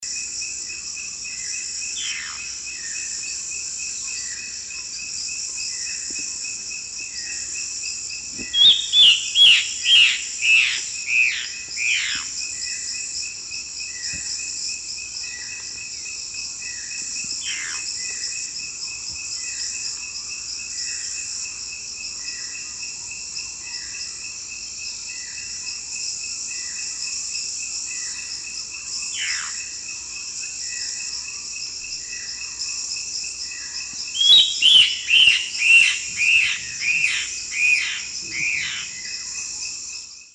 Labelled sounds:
Reddish-winged Bare-eye (Phlegopsis erythroptera)
- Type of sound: call, song
- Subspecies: ustulata
- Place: Reserva Extrativista Alto Juruá. Foz do Tejo, Brazil
- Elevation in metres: 220
- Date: 1999-09-30 8:42
- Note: Terra firme forest. Pair, after playback